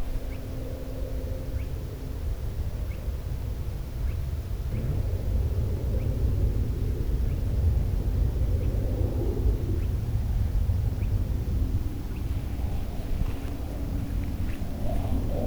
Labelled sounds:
Spotted Crake (Porzana porzana)
- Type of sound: song
- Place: Knivsta Municipality, Uppsala County, Sweden
- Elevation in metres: 40
- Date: 2023-04-28 22:30